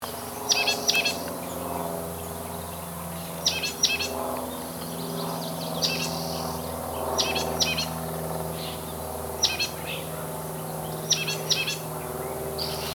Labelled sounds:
Oak Titmouse (Baeolophus inornatus)
- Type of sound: call
- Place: Ronald W. Casper Regional Park, Orange County, California, United States
- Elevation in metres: 140
- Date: 2023-05-19 06:30